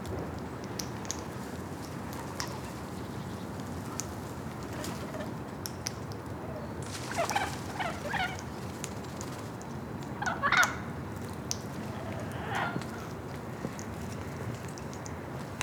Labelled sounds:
Yellow-headed Amazon (Amazona oratrix)